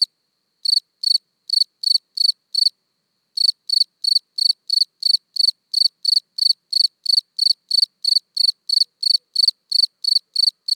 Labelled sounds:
Field Cricket (Gryllus campestris)
- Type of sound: calling song